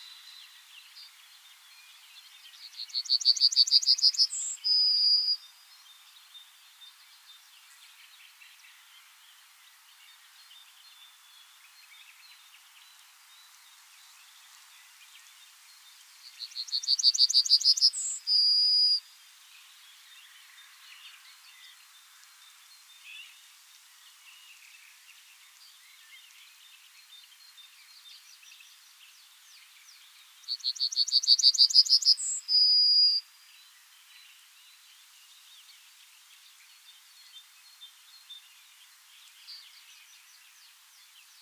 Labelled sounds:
Yellowhammer (Emberiza citrinella)
- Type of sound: song